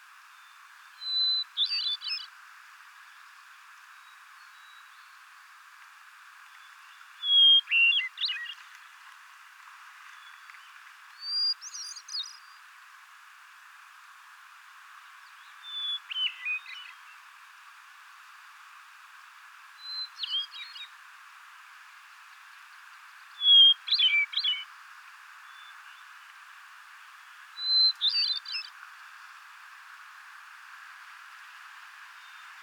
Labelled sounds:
Hermit Thrush (Catharus guttatus)
- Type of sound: song